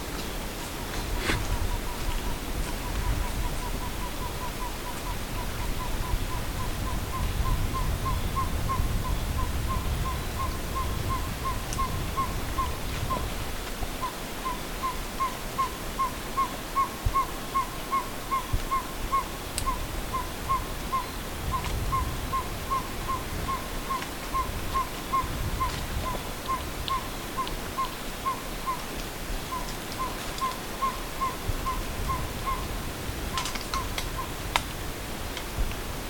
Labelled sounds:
Northern Saw-whet Owl (Aegolius acadicus)
- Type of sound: call
- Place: San Olene Canyon, San Gabriel Mountains, Los Angeles County, California, United States
- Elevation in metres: 850
- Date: 2019-01-30 19:00